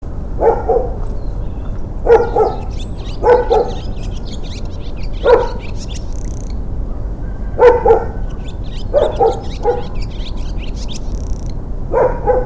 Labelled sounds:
Barn Swallow (Hirundo rustica)
- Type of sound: call, song
- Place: Sibirtsevo, Chernigovskiy rayon, Primorskiy kray, Russian Federation
- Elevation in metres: 70
- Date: 2015-04-22 07:30